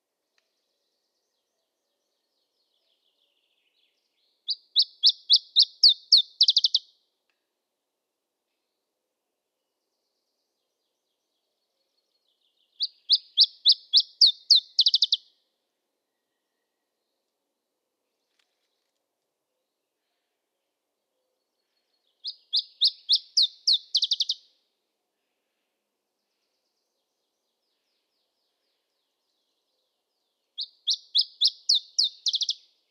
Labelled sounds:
Iberian Chiffchaff (Phylloscopus ibericus)
- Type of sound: song